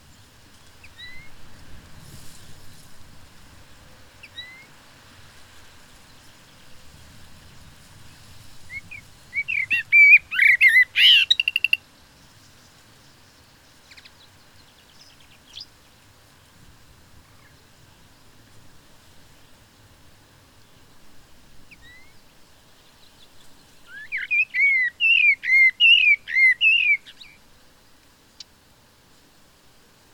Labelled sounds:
Common Blackbird (Turdus merula)
- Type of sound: song